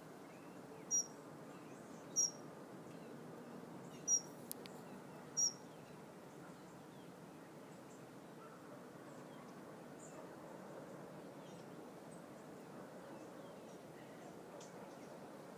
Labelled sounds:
Dunnock (Prunella modularis)
- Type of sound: call